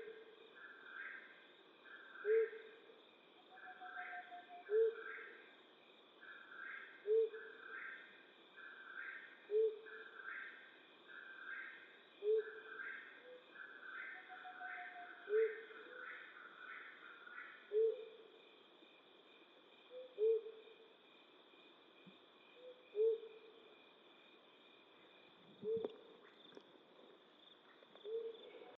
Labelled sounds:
Flammulated Owl (Psiloscops flammeolus)
- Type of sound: song